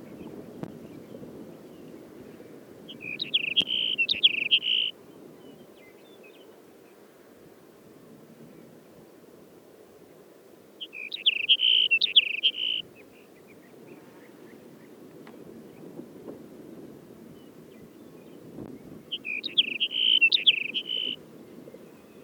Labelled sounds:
Sagebrush Sparrow (Artemisiospiza nevadensis)
- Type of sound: song